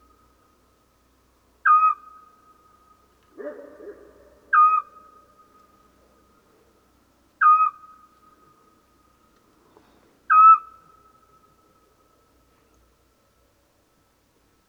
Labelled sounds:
Eurasian Scops Owl (Otus scops)
- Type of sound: song